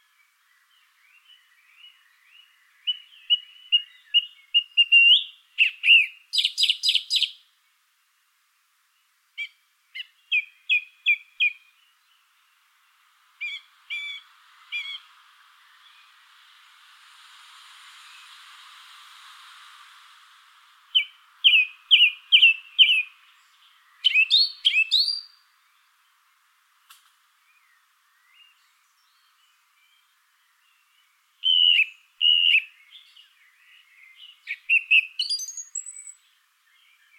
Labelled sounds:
Song Thrush (Turdus philomelos)
- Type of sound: song